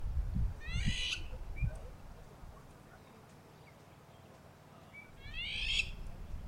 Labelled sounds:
Crowned Lapwing (Vanellus coronatus)
- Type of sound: call
- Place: Lake Elementaita, Kenya
- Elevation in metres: 1800
- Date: 2015-06-25 18:30